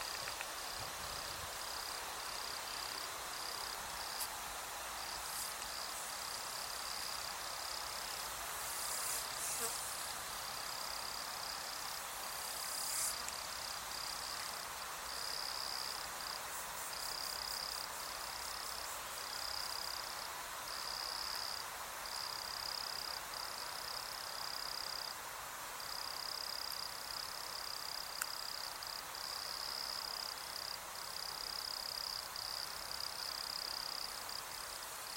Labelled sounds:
Savi's Warbler (Locustella luscinioides)
- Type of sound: song
- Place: Estuário do Âncora, Caminha, Viana do Castelo, Portugal
- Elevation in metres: 0
- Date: 2022-07-24 18:03